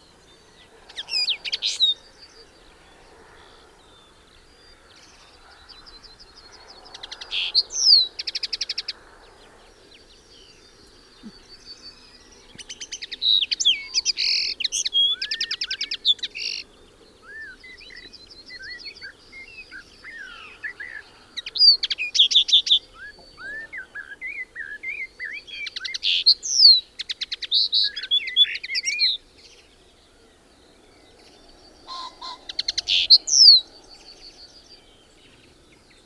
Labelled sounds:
Common Linnet (Linaria cannabina)
- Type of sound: song